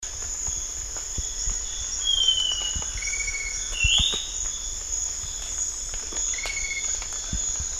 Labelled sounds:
Brown-winged Schiffornis (Schiffornis turdina)
- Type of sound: song
- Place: Brazil Itaituba, Para, Brazil
- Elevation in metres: 70
- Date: 2012-10-10 11:30